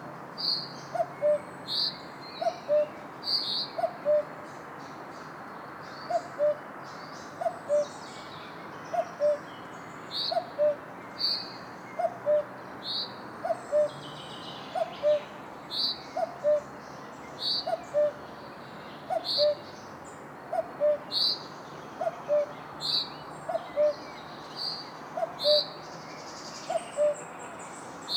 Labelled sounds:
Common Cuckoo (Cuculus canorus)
- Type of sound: song